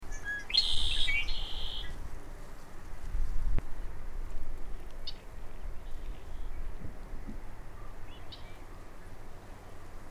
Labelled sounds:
Red-winged Blackbird (Agelaius phoeniceus)
- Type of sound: males Recorded on a Marantz PMD661 recorder using a Sennheiser ME66 microphone. playback-used:no